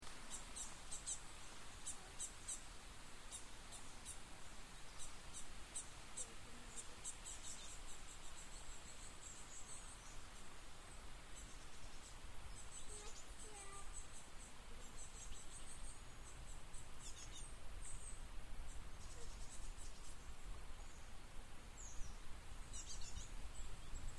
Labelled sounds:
Great Tit (Parus major)
- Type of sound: begging call
- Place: Netherlands Kijfhoek, Meijendel, Zuid-Holland, Netherlands
- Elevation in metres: 0
- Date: 2009-07-08 17:30